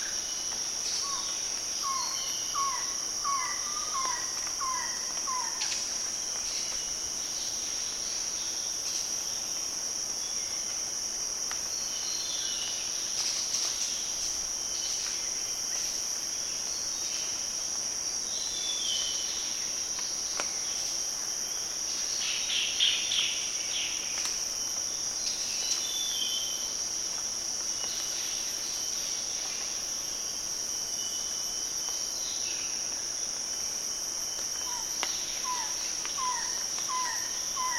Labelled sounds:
Red-naped Trogon (Harpactes kasumba)
- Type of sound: song